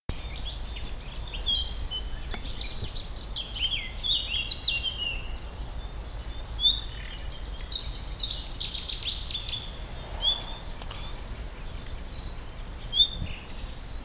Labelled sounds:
Cetti's Warbler (Cettia cetti)
- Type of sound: song
- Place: Biscarrosse, Landes, Aquitaine, France
- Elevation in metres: 20
- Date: 2015-04-14 10:00
- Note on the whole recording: Song coming from vegetation along a canal between two lakes